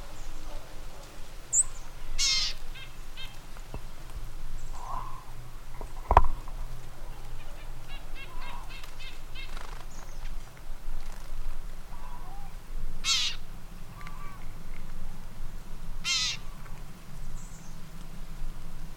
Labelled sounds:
House Wren (Troglodytes aedon)